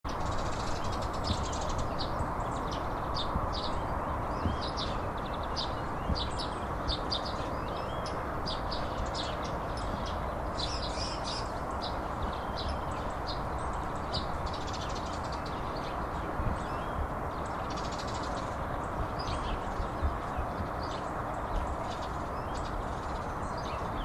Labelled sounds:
Eurasian Tree Sparrow (Passer montanus)
- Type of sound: call
- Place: parque del alamillo, sevilla, andalucía, Spain
- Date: 2014-10-25